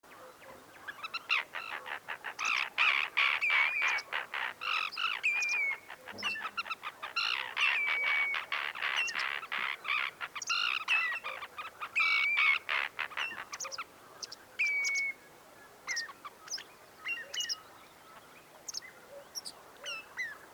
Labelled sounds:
Common Tern (Sterna hirundo)
- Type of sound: call
- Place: Mariinsko-Posadskiy rayon, Chuvashia, Russian Federation
- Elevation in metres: 50
- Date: 2023-05-16 04:30